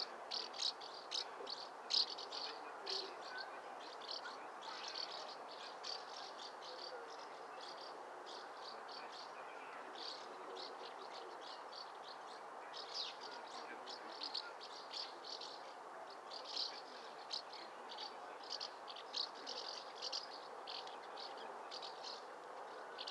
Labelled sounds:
Common House Martin (Delichon urbicum)
- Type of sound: flight call